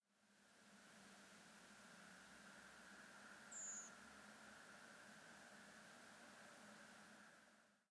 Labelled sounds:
Redwing (Turdus iliacus)
- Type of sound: flight call, nocturnal flight call
- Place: Tychy Hetmańska (near Tychy), Tychy, śląskie, Poland
- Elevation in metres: 260
- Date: 2020-10-05 00:48